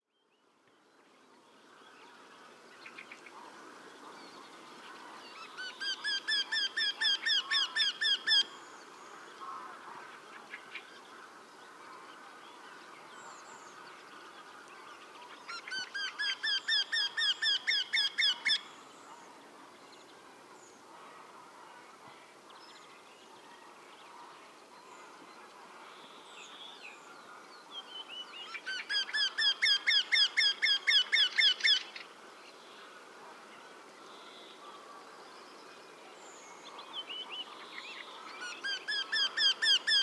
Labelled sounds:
Eurasian Wryneck (Jynx torquilla)
- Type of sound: song
- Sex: male
- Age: adult
- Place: Angarnsjöängen, Vallentuna Municipality, Stockholms län, Sweden
- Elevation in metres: 10
- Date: 2022-04-30 08:00
- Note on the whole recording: Recently returned male singing on breeding territory